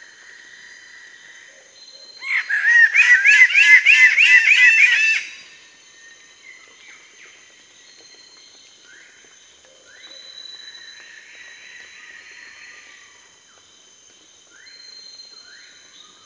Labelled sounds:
Standardwing (Semioptera wallacii)
- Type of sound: song